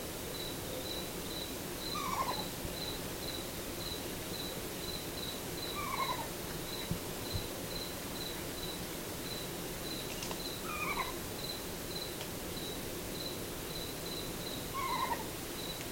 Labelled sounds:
Western Screech Owl (Megascops kennicottii)